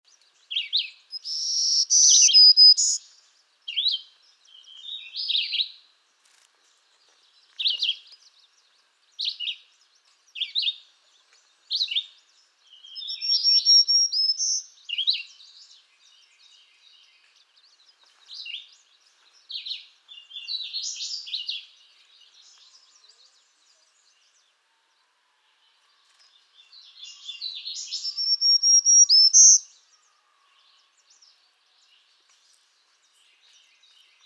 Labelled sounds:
Black-throated Green Warbler (Setophaga virens)
- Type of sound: song
- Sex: male
- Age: adult
- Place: Rock Bridge Trail, Daniel Boone N.F., Kentucky, United States
- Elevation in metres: 320
- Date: 2023-05-13 10:16
- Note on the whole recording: in response to playback